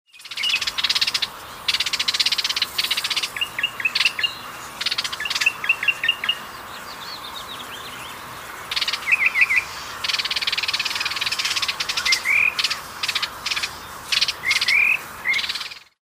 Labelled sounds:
Hooded Oriole (Icterus cucullatus)
- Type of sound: call
- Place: Tecolote Canyon, San Diego, San Diego County, California, United States
- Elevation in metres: 20
- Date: 2015-04-11 09:37
- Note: chatter, it made a distinctive wink call before recording